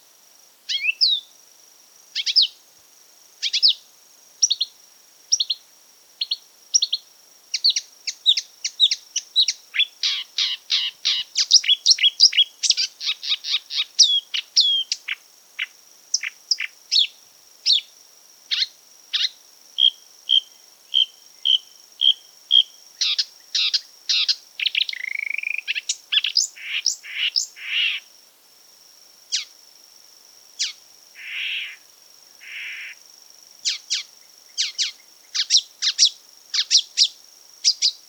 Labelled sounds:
Marsh Warbler (Acrocephalus palustris)
- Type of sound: song